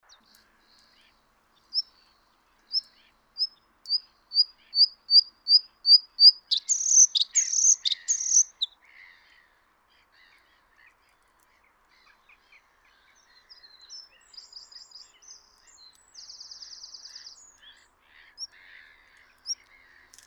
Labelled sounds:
Bluethroat (Luscinia svecica)
- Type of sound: song
- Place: Dudzeelse Polder, Brugge, Belgium
- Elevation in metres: 0
- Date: 2014-04-04